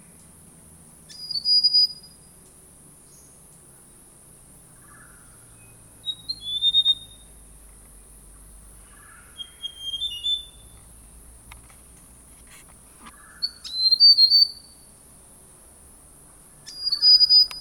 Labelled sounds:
Mountain Tailorbird (Phyllergates cucullatus)
- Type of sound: song